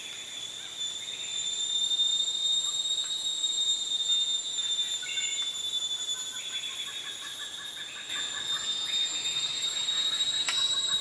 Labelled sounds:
Barred Eagle-Owl (Bubo sumatranus)
- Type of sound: call, duet
- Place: Rifle Range Link (CCNR), Singapore
- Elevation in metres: 40
- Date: 2022-10-24 07:00